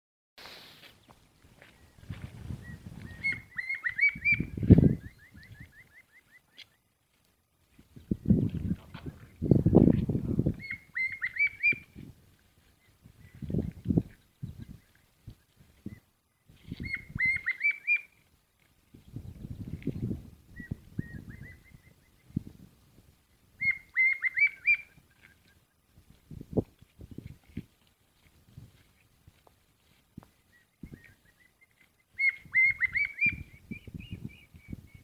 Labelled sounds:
Tawny Antpitta (Grallaria quitensis)
- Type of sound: song
- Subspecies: alticola
- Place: Paramo de Sumapaz, Colombia
- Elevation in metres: 3800
- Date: 2016-04-08 07:30
- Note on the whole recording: Two or three different birds singing; lot of wind noise